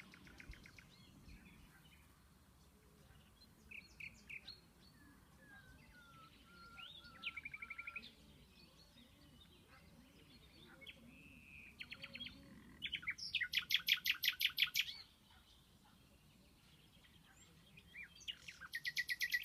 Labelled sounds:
Common Nightingale (Luscinia megarhynchos)
- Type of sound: song